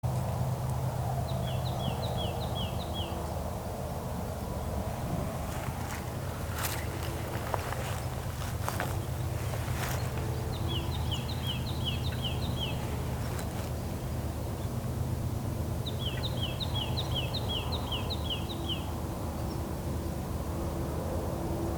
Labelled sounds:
Great Tit (Parus major)
- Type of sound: song
- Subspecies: bokharensis
- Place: Shieli District, Kyzylorda Province, Kazakhstan
- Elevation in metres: 140
- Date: 2014-05-02 07:00